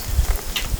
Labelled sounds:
Indian Roller (Coracias benghalensis)
- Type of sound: call
- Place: Nelapattu Bird Sanctuary (near Nelapattu), Nellore, Andhra Pradesh, India
- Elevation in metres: 30
- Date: 2018-11-11 14:45